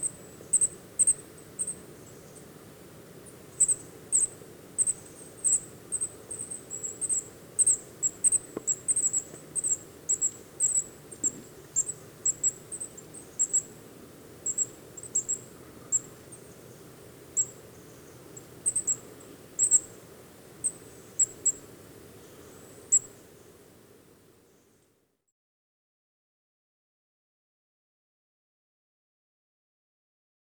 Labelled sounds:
Golden-crowned Kinglet (Regulus satrapa)
- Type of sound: song